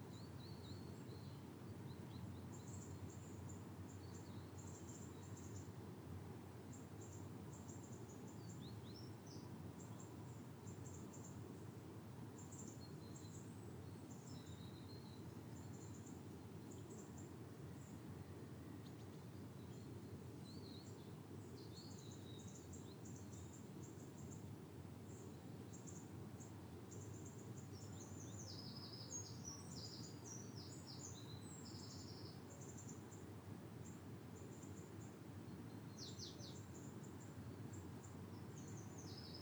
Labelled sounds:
Eurasian Blue Tit (Cyanistes caeruleus)
- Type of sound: call